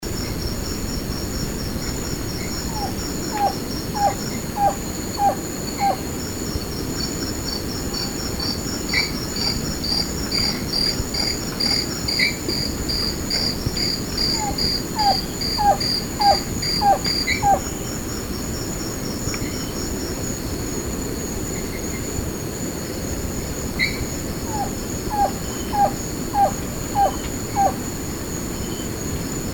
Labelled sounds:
White-lored Antpitta (Hylopezus fulviventris)
- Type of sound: song
- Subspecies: fulviventris
- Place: Napo: 1 km S Puerto Napo, Ecuador
- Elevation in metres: 443
- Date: 1990-12-15